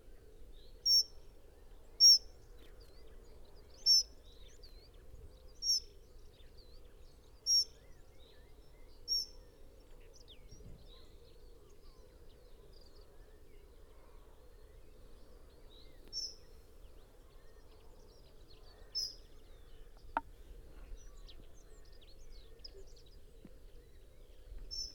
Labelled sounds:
Dunnock (Prunella modularis)
- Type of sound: call